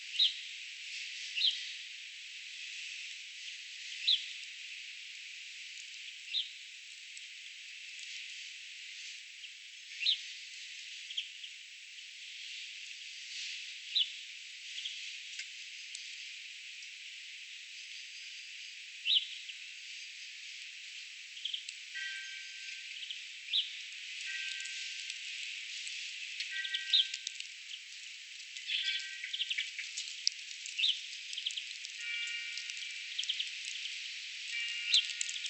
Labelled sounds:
House Sparrow (Passer domesticus)
- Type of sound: call